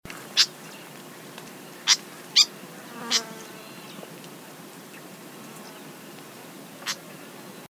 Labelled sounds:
Malaysian Pied Fantail (Rhipidura javanica)
- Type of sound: call
- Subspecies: longicauda
- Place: Chhrieave, nr Siem Reap, Cambodia
- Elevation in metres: 10
- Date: 2013-03-13 09:00